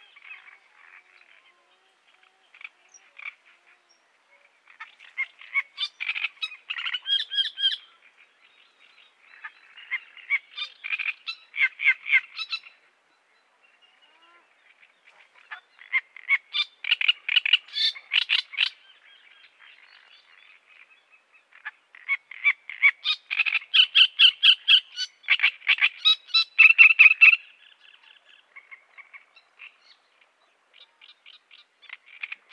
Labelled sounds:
Great Reed Warbler (Acrocephalus arundinaceus)
- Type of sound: song